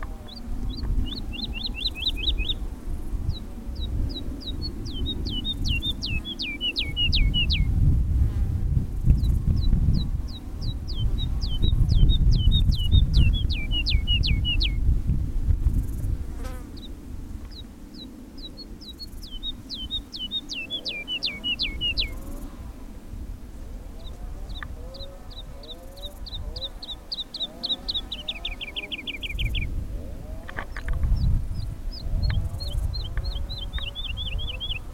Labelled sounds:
Woodlark (Lullula arborea)
- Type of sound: song